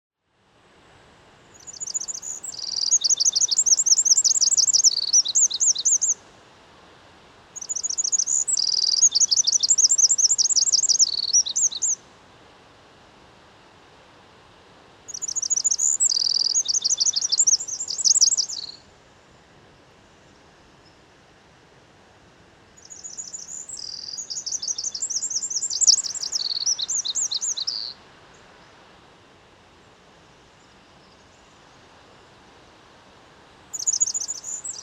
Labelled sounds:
Eurasian Wren (Troglodytes troglodytes)